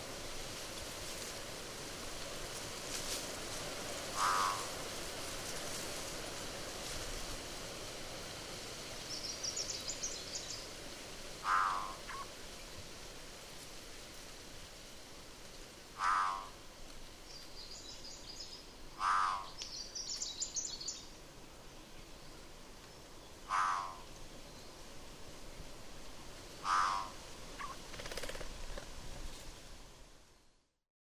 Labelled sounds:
Rufous Vanga (Schetba rufa)
- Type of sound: call